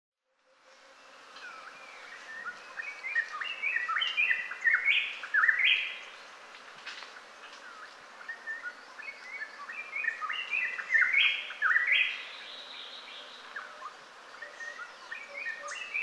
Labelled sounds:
White-browed Robin-Chat (Cossypha heuglini)
- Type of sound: song
- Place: Mutinondo Wilderness area, Northern Province, Zambia
- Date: 2016-09-14 07:30